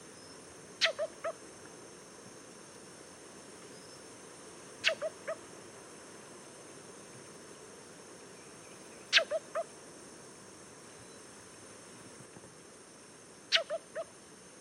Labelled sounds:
Philippine Coucal (Centropus viridis)
- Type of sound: call
- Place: Mount Kitanglad Range Natural Park (near Malaybalay City), Bukidnon, Northern Mindanao, Philippines
- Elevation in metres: 1700
- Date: 2016-03-26 11:00